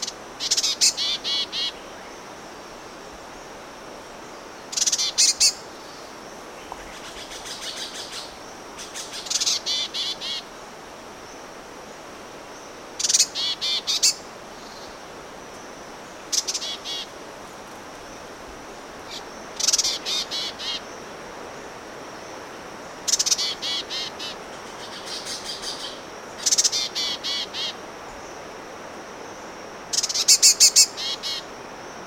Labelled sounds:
White-bellied Erpornis (Erpornis zantholeuca)
- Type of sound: call